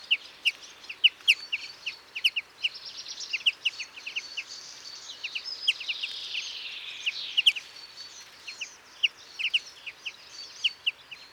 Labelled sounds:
Common Chaffinch (Fringilla coelebs)
- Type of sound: flight call
- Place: Kolka, Latvia
- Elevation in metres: 10
- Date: 2006-05-13 09:31